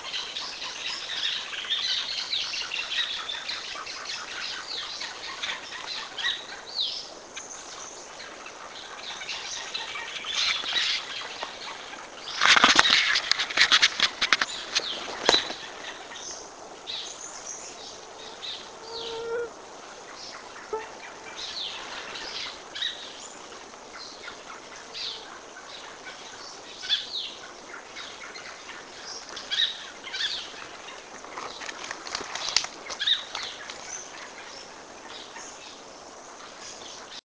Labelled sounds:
Orange-chinned Parakeet (Brotogeris jugularis)
- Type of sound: song